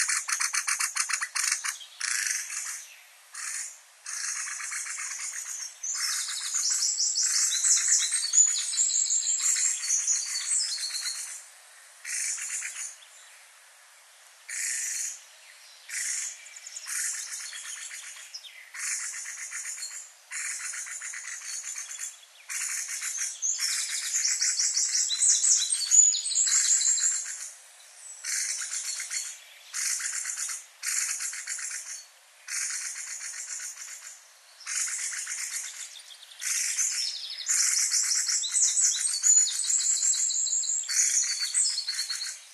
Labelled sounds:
Mistle Thrush (Turdus viscivorus)
- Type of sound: alarm call